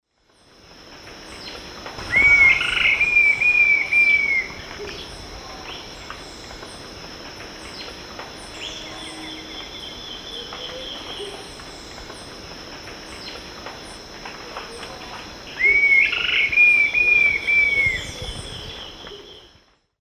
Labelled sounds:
Dusky-tailed Flatbill (Ramphotrigon fuscicauda)
- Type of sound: song
- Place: Napo: Río Hollín 17 road km NE Archidona, Ecuador
- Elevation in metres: 750
- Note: Moore et al. 2013: Bird Sounds of Ecuador DVD Several minutes after playback. Edited